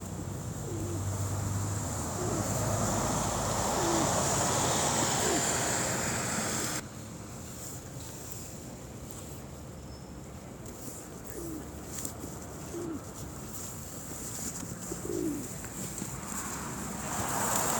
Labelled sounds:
Rock Dove (Columba livia)
- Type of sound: song
- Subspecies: domestica
- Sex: male
- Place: Katowice Voivodeship (near Katowice), Katowice, Województwo Śląskie, Poland
- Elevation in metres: 280
- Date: 2023-11-29 10:07
- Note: singing and trying to mate despite about cold weather and snow cover